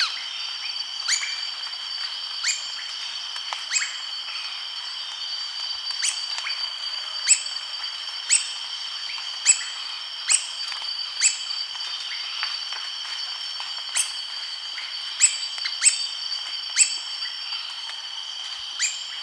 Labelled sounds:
Ochre-bellied Flycatcher (Mionectes oleagineus)
- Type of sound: song